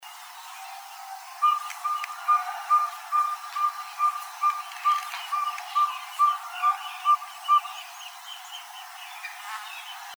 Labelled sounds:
Ferruginous Pygmy Owl (Glaucidium brasilianum)
- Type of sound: song, subsong
- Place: Piamonte, Piamonte, Cauca, Colombia
- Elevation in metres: 320
- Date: 2020-07-23 22:00